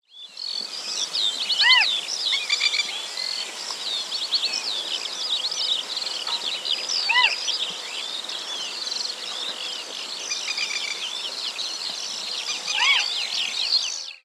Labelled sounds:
Swamp Harrier (Circus approximans)
- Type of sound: call
- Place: Waterhouse Conservation Area, Tasmania, Australia
- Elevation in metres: 10
- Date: 2020-11-23 09:30